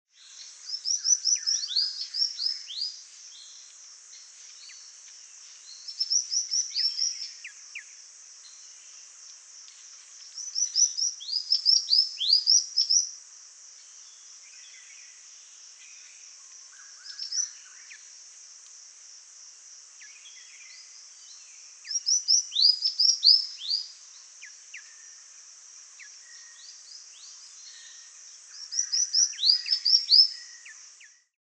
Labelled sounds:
Scarlet Minivet (Pericrocotus speciosus)
- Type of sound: song
- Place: River side, Nameri National Park, Assam, India
- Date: 2018-04-07 10:00